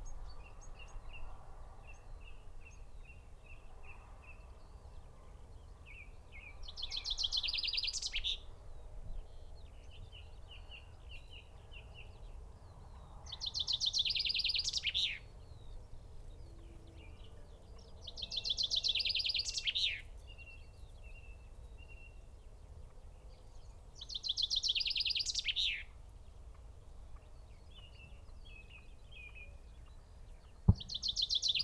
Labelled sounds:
Common Chaffinch (Fringilla coelebs)
- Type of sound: song